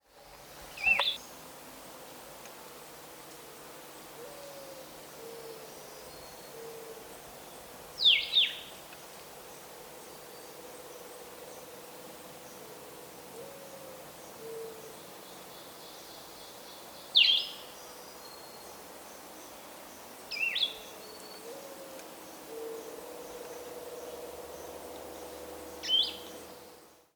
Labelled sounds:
Red-eyed Vireo (Vireo olivaceus)
- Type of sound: song
- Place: McLellan Park (near Milbridge), Washington County, Maine, United States
- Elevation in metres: 10
- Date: 2017-06-08 09:00
- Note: Natural vocalization from a wooded area up in a tree